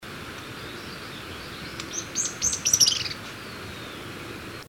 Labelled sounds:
Line-cheeked Spinetail (Cranioleuca antisiensis)
- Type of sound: song
- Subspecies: antisiensis
- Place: Loja: Celica mts: E Alamor: Tierra Colorada, Ecuador
- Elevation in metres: 1650
- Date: 1991-02-10 07:06